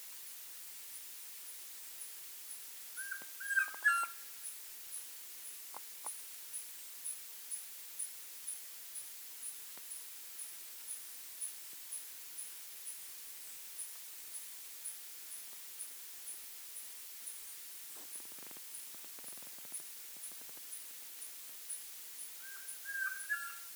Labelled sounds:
Rusty-tinged Antpitta (Grallaria przewalskii)
- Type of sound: song